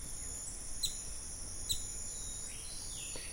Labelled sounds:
Long-tailed Sabrewing (Pampa excellens)
- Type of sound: call
- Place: Uxpanapa Road, Veracruz, Mexico
- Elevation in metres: 45
- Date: 2010-06-29 12:04
- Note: female calling at nest having just brought in material